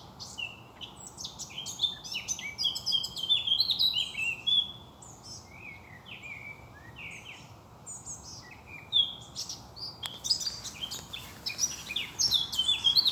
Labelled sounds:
Eurasian Blackcap (Sylvia atricapilla)
- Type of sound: dawn song